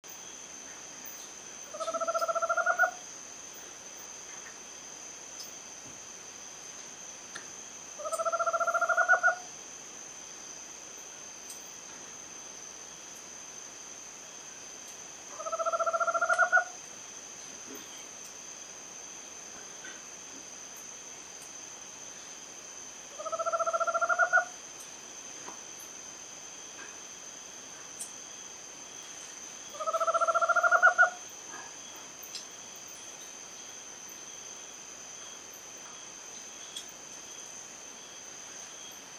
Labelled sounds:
Tropical Screech Owl (Megascops choliba)
- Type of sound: song
- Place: Santa Rita do Novo Destino, Goiás, Chácara Jayrson, Brazil
- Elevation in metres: 500
- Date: 2017-11-06 04:45